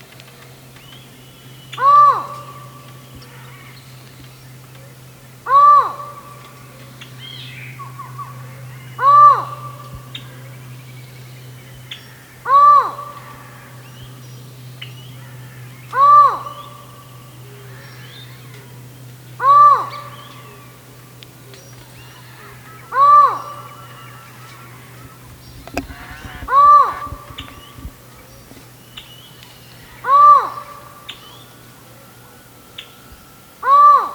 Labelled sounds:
Collared Forest Falcon (Micrastur semitorquatus)
- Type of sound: call